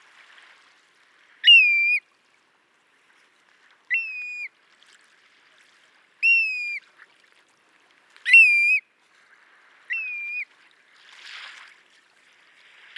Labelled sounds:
Grey Plover (Pluvialis squatarola)
- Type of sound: call